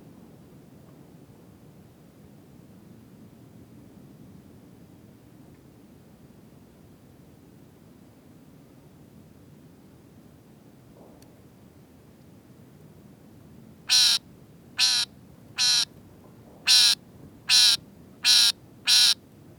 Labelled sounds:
Loggerhead Shrike (Lanius ludovicianus)